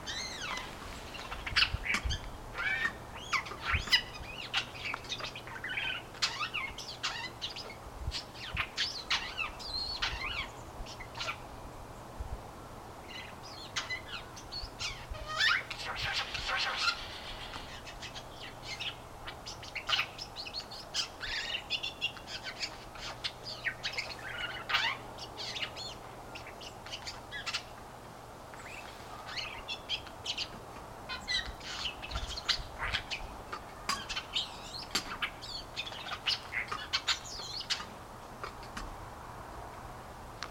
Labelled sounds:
Steller's Jay (Cyanocitta stelleri)
- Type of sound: song
- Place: Mendenhall Valley, Juneau, Alaska, United States
- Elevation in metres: 20
- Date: 2019-03-28 16:15
- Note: Recorded as video on Nikon D7200 camera with factory built in mic. (.mov file )Converted to .mp3 using Zamzar online file conversion. Jay was perched midway up alder in yard. Clicking sounds in back is wind against a bird feeder lid. Unlike most jay "whisper songs" this bird was visible in the open with an upright proud posture. The song session went on for many minutes. This bird has an exceptional collection of "space age" sound effects! He also sounds a bit like a domestic budgie. Habitat was neighborhood/spruce woodland